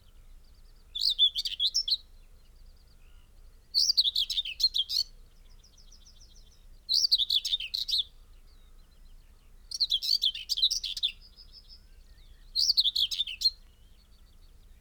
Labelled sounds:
Common Whitethroat (Curruca communis)
- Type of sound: song